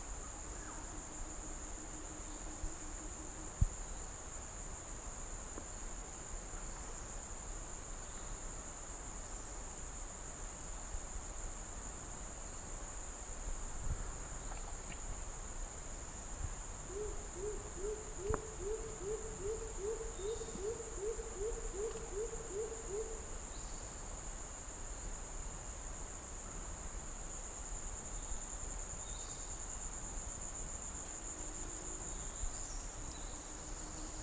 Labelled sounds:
Lemon Dove (Columba larvata)
- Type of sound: song